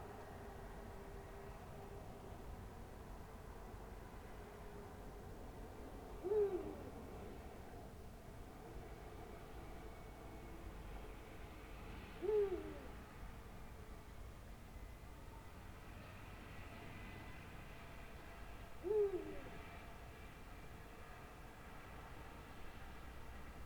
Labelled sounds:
Eurasian Eagle-Owl (Bubo bubo)
- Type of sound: song